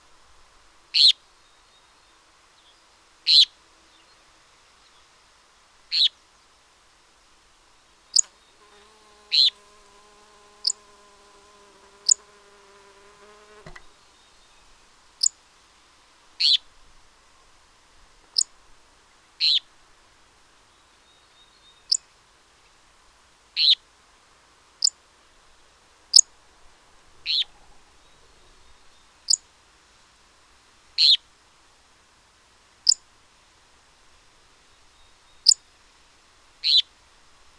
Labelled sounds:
Corn Bunting (Emberiza calandra)
- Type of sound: call